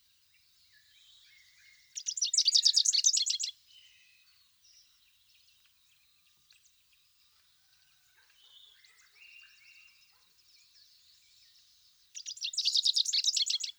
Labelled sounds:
Rufous-crowned Sparrow (Aimophila ruficeps)
- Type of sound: song
- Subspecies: australis
- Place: San Pablo Etla, San Pablo Etla, Oaxaca, Mexico
- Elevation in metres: 1700
- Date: 2023-06-28 06:22